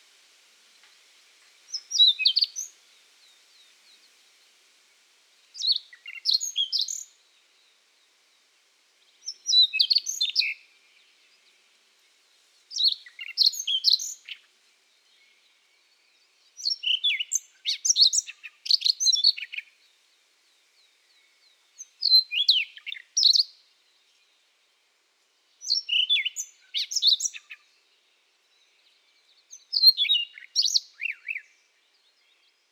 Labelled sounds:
Siberian Rubythroat (Calliope calliope)
- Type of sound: song